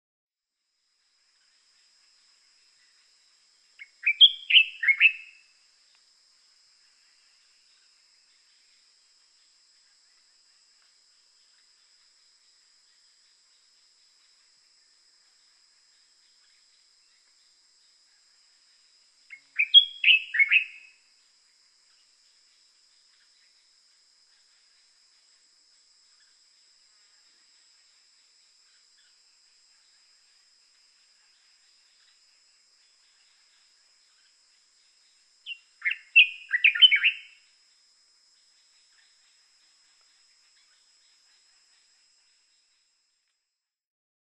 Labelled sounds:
Dark-capped Bulbul (Pycnonotus tricolor)
- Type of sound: song
- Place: Mbulo forest, North-western province, Zambia
- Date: 2019-09-26 18:30